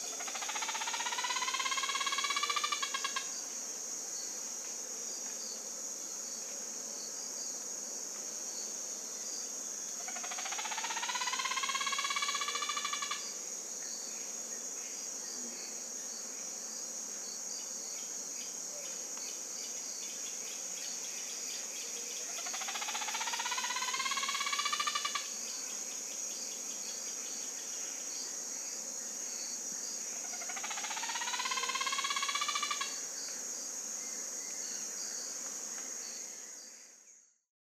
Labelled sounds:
Peruvian Recurvebill (Syndactyla ucayalae)
- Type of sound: song